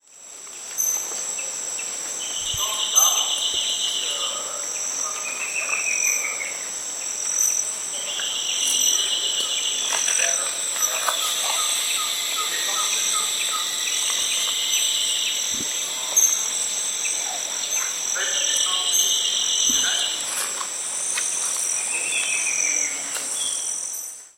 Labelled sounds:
Trilling Gnatwren (Ramphocaenus melanurus)
- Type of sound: song
- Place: Montsinéry, sentier du bagne des Annamites, French Guiana
- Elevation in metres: 20
- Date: 2019-08-09 11:30